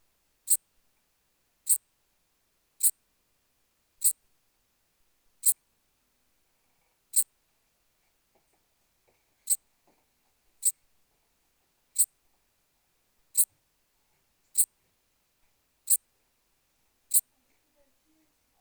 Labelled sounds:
Greek Marbled Bush-cricket (Eupholidoptera megastyla)